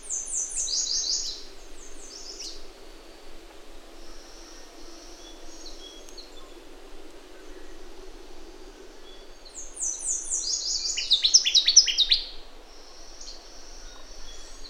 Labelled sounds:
Connecticut Warbler (Oporornis agilis)
- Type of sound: song